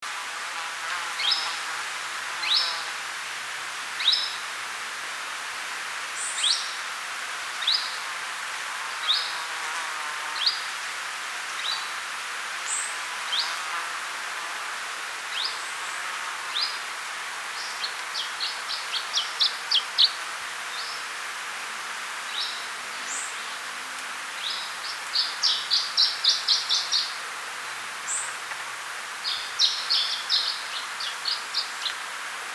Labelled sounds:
Canary Islands Chiffchaff (Phylloscopus canariensis)
- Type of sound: call, song
- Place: Chanajiga Laurel forest, Tenerife, Canary Islands., Spain
- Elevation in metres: 400
- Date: 2010-03-07 14:44
- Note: At first some calls followed by a short song